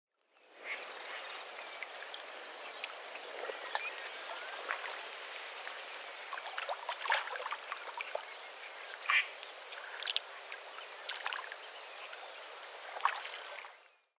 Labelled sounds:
Common Kingfisher (Alcedo atthis)
- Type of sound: call
- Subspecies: atthis
- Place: Barr al Hikman, Oman
- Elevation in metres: 0
- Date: 2012-12-07 07:00